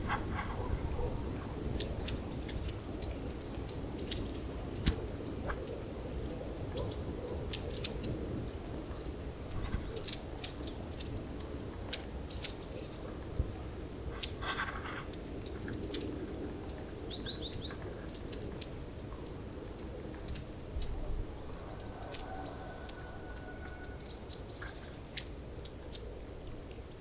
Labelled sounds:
Long-tailed Tit (Aegithalos caudatus)
- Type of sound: call
- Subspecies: caudatus
- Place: Truskaw, near Warsaw, central Poland, Poland
- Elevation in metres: 80
- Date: 2017-01-16 08:30
- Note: group of birds (15-20). Contact voices